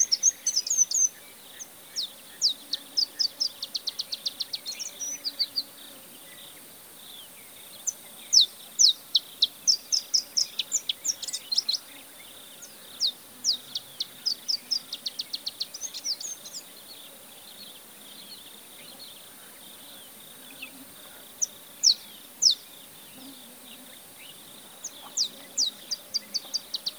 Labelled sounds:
Marico Sunbird (Cinnyris mariquensis)
- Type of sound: song